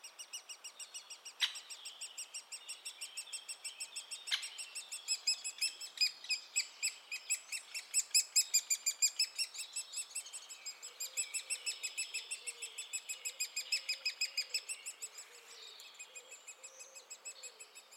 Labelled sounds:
Great Spotted Woodpecker (Dendrocopos major)
- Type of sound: alarm call, begging call
- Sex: female
- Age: adult, nestling
- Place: Stolowe Mts. NP, Kudowa-Zdrój, kłodzki, Województwo dolnośląskie, Poland
- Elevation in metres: 750
- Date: 2023-05-30 09:40
- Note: nest-hole in the spruce, female's alarm call, male feeds